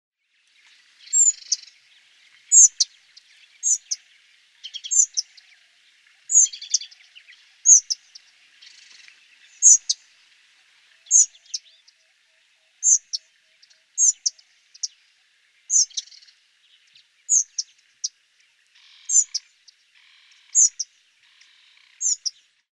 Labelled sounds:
Spotted Flycatcher (Muscicapa striata)
- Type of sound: call
- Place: Bushberg Guestfarm, Namibia
- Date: 2016-11-13 7:30